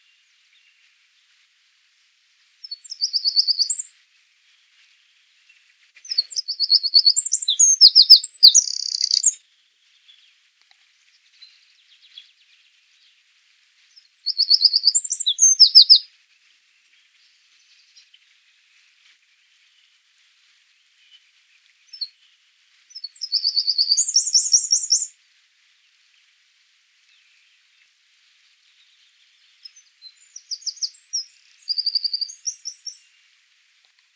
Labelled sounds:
Eurasian Wren (Troglodytes troglodytes)
- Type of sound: song